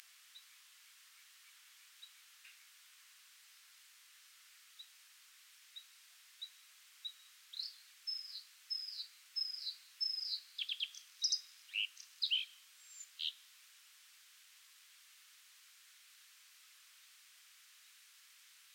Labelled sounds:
Bluethroat (Luscinia svecica)
- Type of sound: song
- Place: Gießen (near Hungen), Gießen, Hessen, Germany
- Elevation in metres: 130
- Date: 2019-04-07 01:30